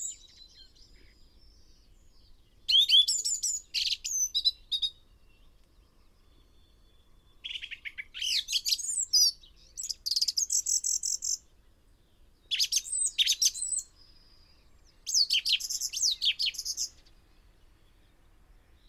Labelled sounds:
Song Thrush (Turdus philomelos)
- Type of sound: song
- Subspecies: clarkei
- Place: Ryedale District, (near Helperthorpe), North Yorkshire, England, United Kingdom
- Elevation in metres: 80
- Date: 2019-07-15 05:21